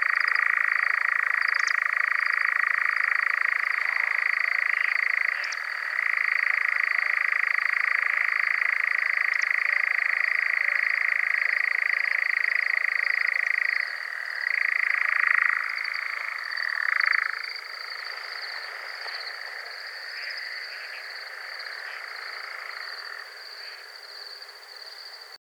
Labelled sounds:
Eurasian Woodcock (Scolopax rusticola)